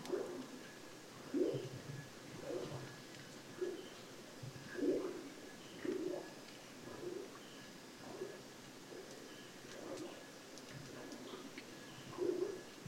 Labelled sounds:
Vermiculated Fishing Owl (Scotopelia bouvieri)
- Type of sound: song